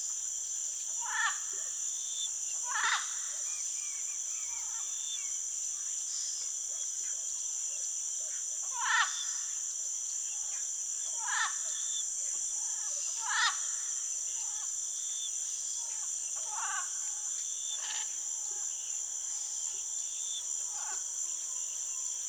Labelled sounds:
Yellow-headed Amazon (Amazona oratrix)